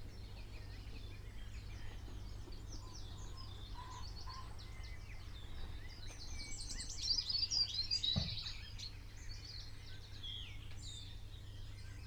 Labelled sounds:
European Robin (Erithacus rubecula)
- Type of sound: song